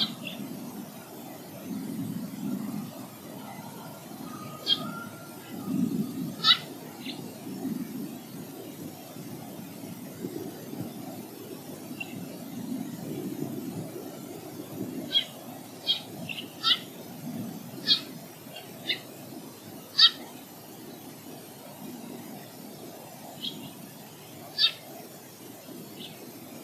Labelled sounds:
Eurasian Tree Sparrow (Passer montanus)